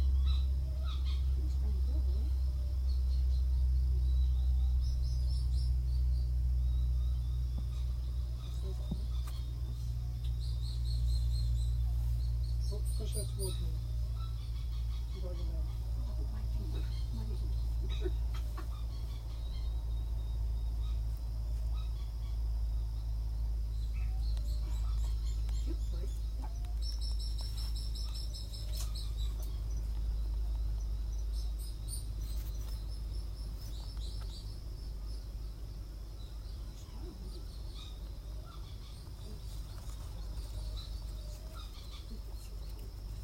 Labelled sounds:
White-necked Petrel (Pterodroma cervicalis)
- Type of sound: call